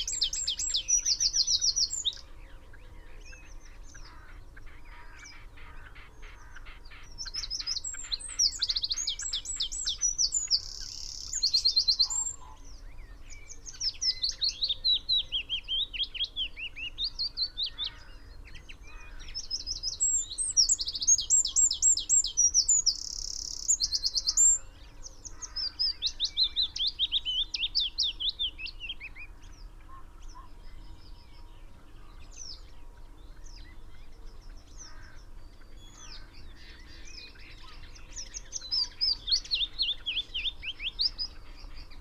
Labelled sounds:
Eurasian Wren (Troglodytes troglodytes)
- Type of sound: song